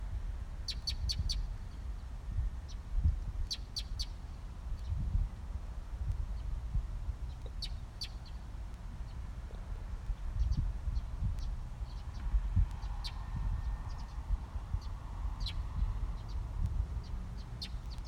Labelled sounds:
Northern Mockingbird (Mimus polyglottos)
- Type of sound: call
- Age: adult
- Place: Dauphin Island, Mobile County, Alabama, United States
- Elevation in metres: 0
- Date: 2022-01-17 07:00
- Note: Two birds calling to each other by the pier